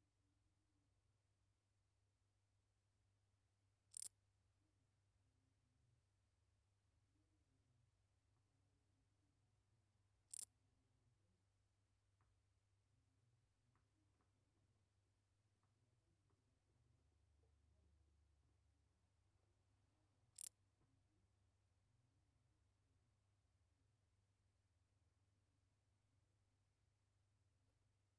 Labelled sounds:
Corsican Saddle Bush-cricket (Corsteropleurus chopardi)
- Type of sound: calling song